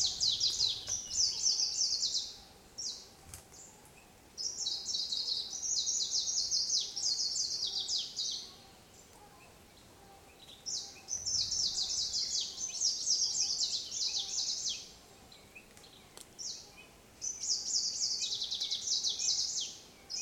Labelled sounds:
Greenish Warbler (Phylloscopus trochiloides)
- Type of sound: song